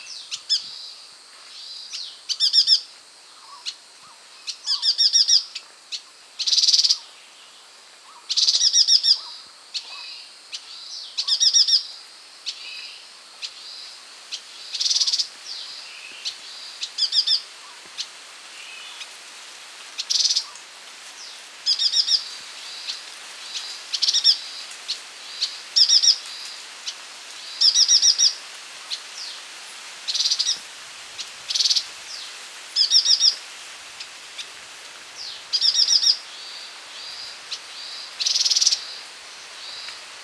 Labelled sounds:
Striated Yuhina (Staphida castaniceps)
- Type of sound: call
- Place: KM90 Blind Area, Mae Wong NP, Thailand
- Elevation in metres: 1300
- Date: 2014-03-06 15:15
- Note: Two birds along side of road in small tree, at 1250m